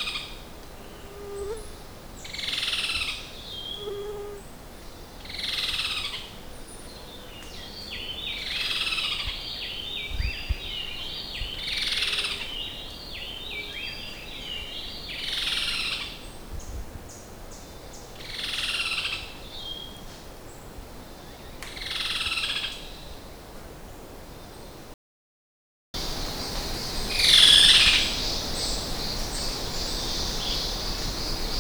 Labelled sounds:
Buff-throated Foliage-gleaner (Automolus ochrolaemus)
- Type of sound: song